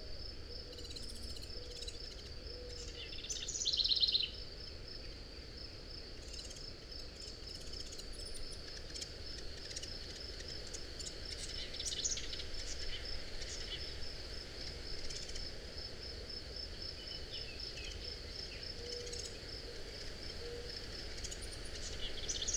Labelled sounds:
House Wren (Troglodytes aedon)